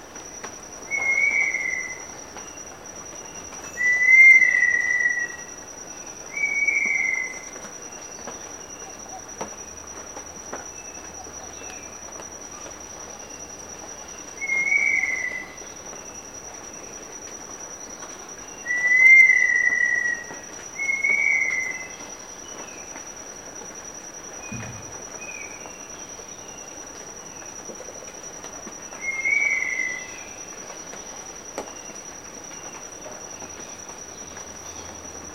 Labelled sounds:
Little Tinamou (Crypturellus soui)
- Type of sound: song